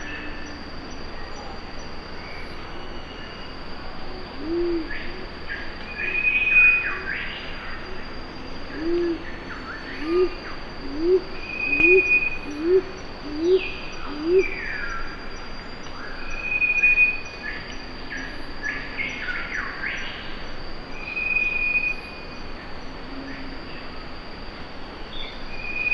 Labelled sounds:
Superb Fruit Dove (Ptilinopus superbus)
- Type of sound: song